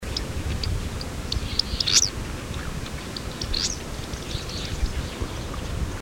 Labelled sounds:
Short-tailed Field Tyrant (Muscigralla brevicauda)
- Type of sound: flight song
- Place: Guayas: Colinas de Engunga, Ecuador
- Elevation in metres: 150
- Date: 1992-07-23 09:30